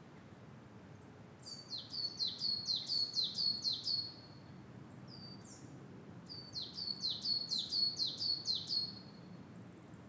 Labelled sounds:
Coal Tit (Periparus ater)
- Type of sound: song